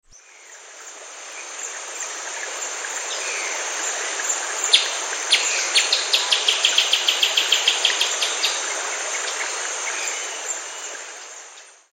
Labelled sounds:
Chestnut-rumped Woodcreeper (Xiphorhynchus pardalotus)
- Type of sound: song
- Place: Presidente Figueiredo, Amazonas, Brazil
- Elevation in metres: 50
- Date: 2010-07-24 09:26